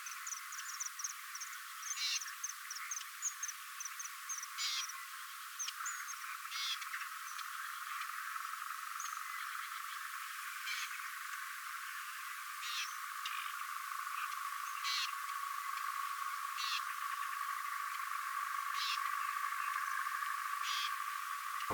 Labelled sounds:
Red-tailed Shrike (Lanius phoenicuroides)
- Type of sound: call